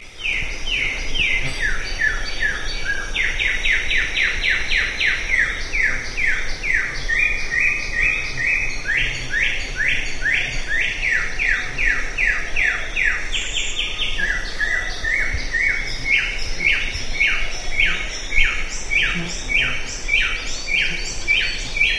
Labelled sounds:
Olive Tanager (Chlorothraupis frenata)
- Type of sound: dawn song
- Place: Amazonia Lodge, Alto Madre de Dios, Peru
- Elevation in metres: 650
- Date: 2004-12-04 05:10
- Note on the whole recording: no playback.Tape counter: 737